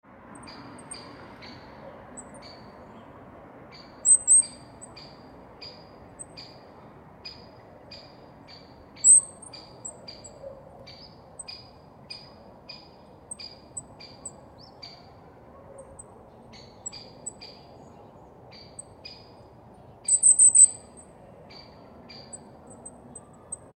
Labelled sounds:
Goldcrest (Regulus regulus)
- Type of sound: call
- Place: Gmina Pszczyna (near Łąka), pszczyński, śląskie, Poland
- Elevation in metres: 280
- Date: 2016-10-07 10:00